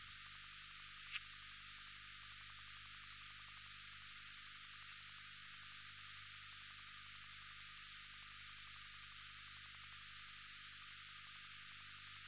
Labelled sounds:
Poecilimon affinis
- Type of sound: calling song
- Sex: male
- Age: adult
- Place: Sofija, Umg. Rila-Kloster (23° 25' E, 42° 10' N), elev. 1500 m, coll. K.-G. & M. Heller, location: loc_HEL01026, Bulgaria
- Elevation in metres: 1500
- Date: 2001-07-28
- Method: studio recording
- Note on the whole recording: original filename: POAF0111.wav, morgens; or CH5499 or CH6198